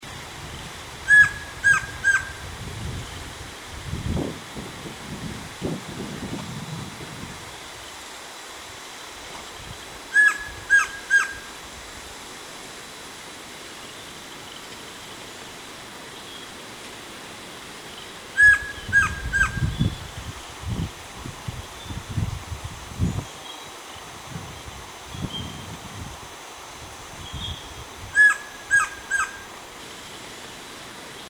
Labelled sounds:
Red-and-white Antpitta (Grallaria erythroleuca)
- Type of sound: song
- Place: Peru Manu Road below Pillahuata, Peru
- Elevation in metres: 2380
- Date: 2003-11-14 10:00